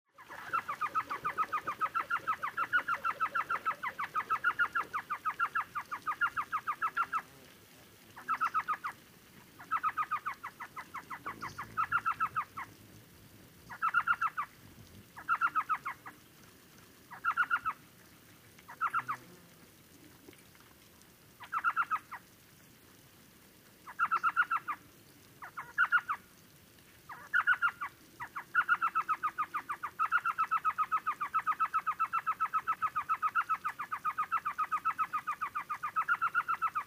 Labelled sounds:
Elf Owl (Micrathene whitneyi)
- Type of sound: call
- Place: Dugout Wells, Big Bend NP, Brewster Co, Texas, United States
- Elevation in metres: 1100
- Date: 2011-06-17 21:17